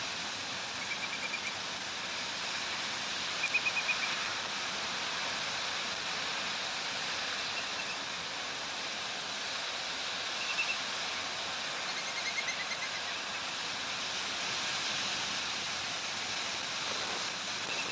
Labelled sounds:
Eurasian Whimbrel (Numenius phaeopus)
- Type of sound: call
- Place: Litoral de Moledo, Caminha, Viana do Castelo, Portugal
- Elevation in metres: 10
- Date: 2021-09-18 19:23